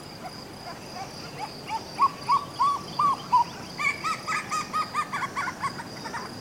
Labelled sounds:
Western Plantain-eater (Crinifer piscator)
- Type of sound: call, flight call
- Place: Kataba1 (near Kabadio), Bignona, Ziguinchor Region, Senegal
- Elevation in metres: 0
- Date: 2023-12-13 09:00
- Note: Fist part of the call perched, second one in flight. +6dB